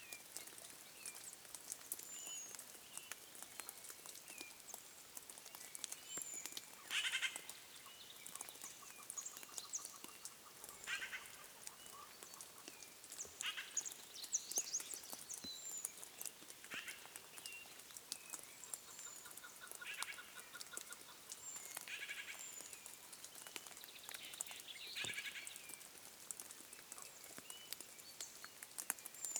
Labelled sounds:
White-winged Grosbeak (Mycerobas carnipes)
- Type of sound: call